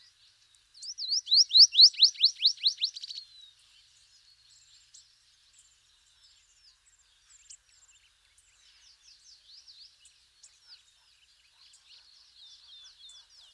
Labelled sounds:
Cinnamon-rumped Seedeater (Sporophila torqueola)
- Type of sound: call, song
- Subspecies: torqueola
- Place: Guadalupe Etla, San Lorenzo Cacaotepec, Oaxaca, Mexico
- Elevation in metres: 1600
- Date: 2022-07-23 11:34